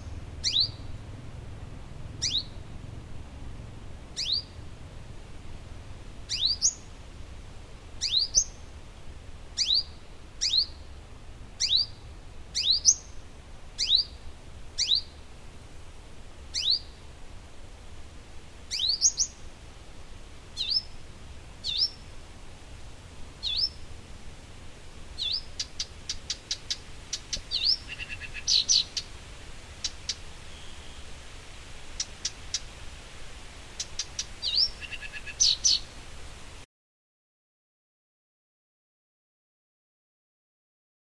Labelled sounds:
Blyth's Reed Warbler (Acrocephalus dumetorum)
- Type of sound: song